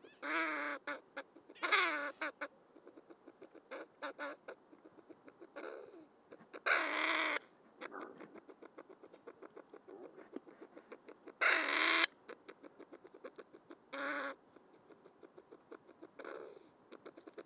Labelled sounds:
Grey Partridge (Perdix perdix)
- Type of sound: song